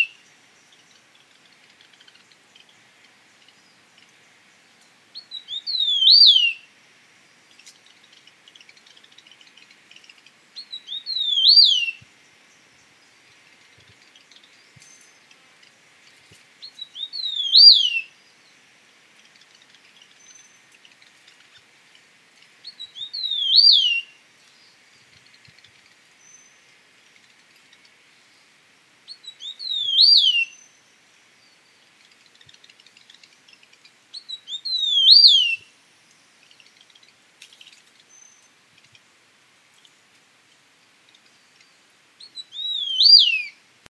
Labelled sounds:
Sunda Bush Warbler (Horornis vulcanius)
- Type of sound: song